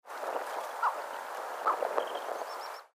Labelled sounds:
Indian Pond Heron (Ardeola grayii)
- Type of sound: call
- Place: Barr al Hikman, Oman
- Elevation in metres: 0
- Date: 2012-12-08 16:20
- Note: Distant calls